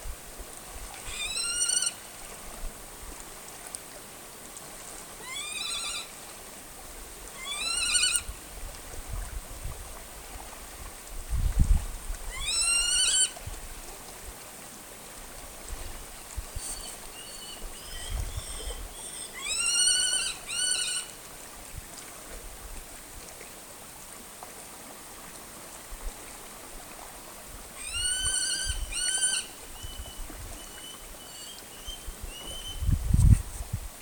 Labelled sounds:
Eleonora's Falcon (Falco eleonorae)
- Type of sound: call